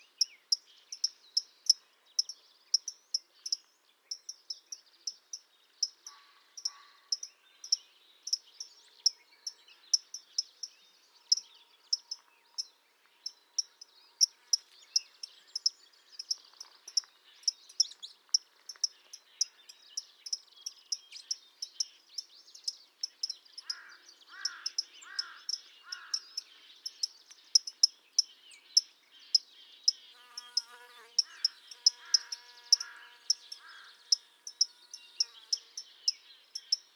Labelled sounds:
Yellow-streaked Warbler (Phylloscopus armandii)
- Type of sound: call
- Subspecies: perplexus
- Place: Laoye Shan, Datong, Qinghai, China
- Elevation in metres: 2800
- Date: 2007-07-07 10:30
- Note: Two birds. Dense closed-canopy shrubland. Normalised, 12dB HP 1200Hz